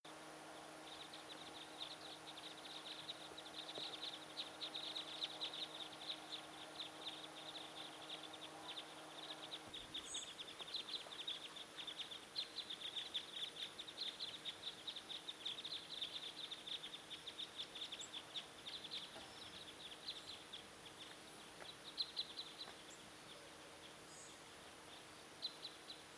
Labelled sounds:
Red Crossbill (Loxia curvirostra)
- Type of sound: call, flight call
- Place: Châtel-Montagne, Allier, Auvergne, France
- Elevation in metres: 750
- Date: 2015-08-09 09:00
- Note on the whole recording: 31 Parakeet-Crossbills